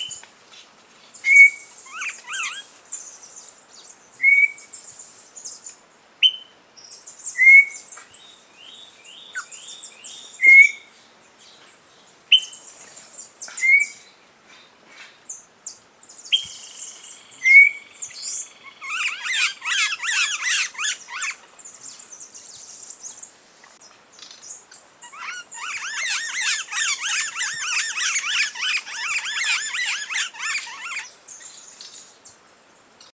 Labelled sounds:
Black-striped Sparrow (Arremonops conirostris)
- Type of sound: song